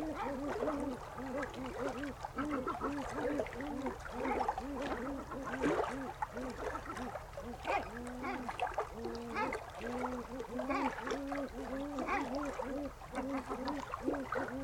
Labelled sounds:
Great Black-backed Gull (Larus marinus)
- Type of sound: song